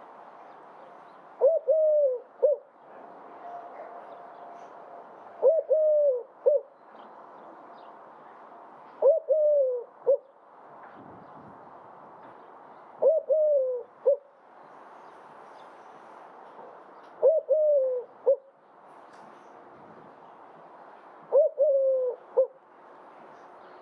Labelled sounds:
Eurasian Collared Dove (Streptopelia decaocto)